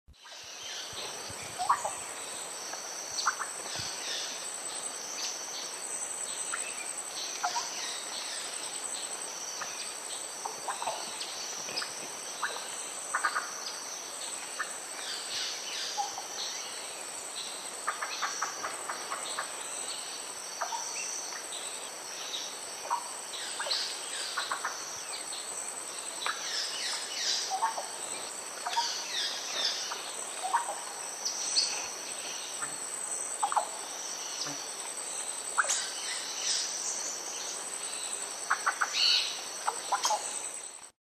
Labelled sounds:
Chestnut-headed Oropendola (Psarocolius wagleri)
- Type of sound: call
- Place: Romerón/Bartóla, Nicaragua
- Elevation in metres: 0